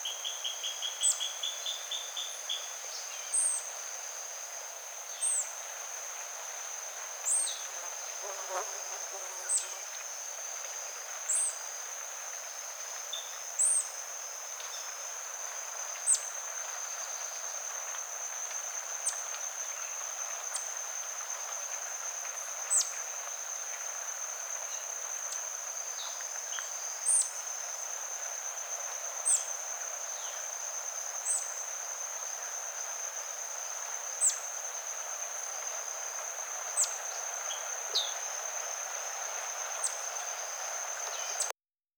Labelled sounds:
Emerald Tanager (Tangara florida)
- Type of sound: call
- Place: La Union Road, 6.5 km NW of Alto Tambo, Esmeraldas, Ecuador
- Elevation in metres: 650
- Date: 2023-01-16 08:00